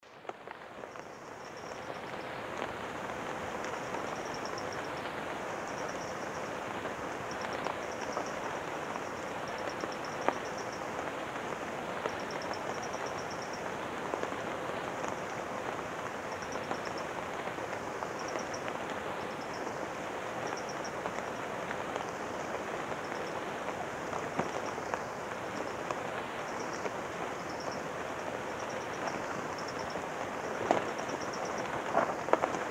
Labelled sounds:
Rio Madeira Poison Frog (Adelphobates quinquevittatus)
- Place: Amazonas, Benjamin Constant, Brazil
- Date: 1989-12-13 14:49
- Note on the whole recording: ID by Hoogmoed: Dendrobates quinqevittatus